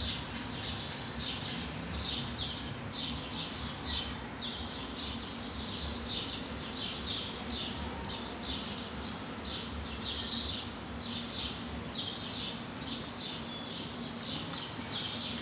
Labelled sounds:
Bananaquit (Coereba flaveola)